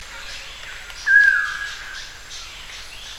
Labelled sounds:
Screaming Piha (Lipaugus vociferans)
- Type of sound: call
- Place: Rio Cristalino Jungle Lodge, Mato Grosso, Brazil
- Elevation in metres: 200
- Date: 2005-07-21 10:30
- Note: ID certainty 100%. (Archiv. tape 372 side A track 39 seq. B)